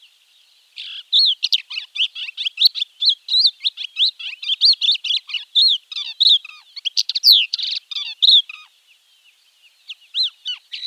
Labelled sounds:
Thekla's Lark (Galerida theklae)